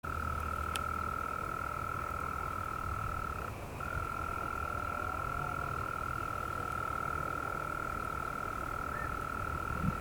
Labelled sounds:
Gryllotalpa orientalis
- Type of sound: calling song
- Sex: male
- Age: adult
- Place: Sibirtsevo, Chernigovskiy rayon, Primorskiy kray, Russian Federation
- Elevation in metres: 70
- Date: 2015-05-21 19:30